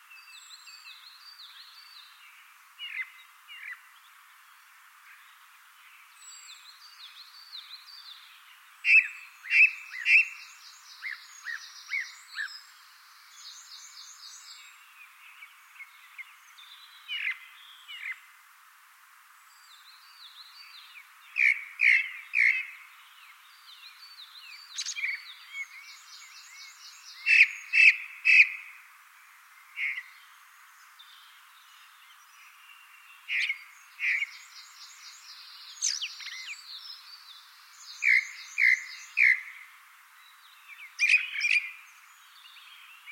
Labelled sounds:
Ring Ouzel (Turdus torquatus)
- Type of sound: song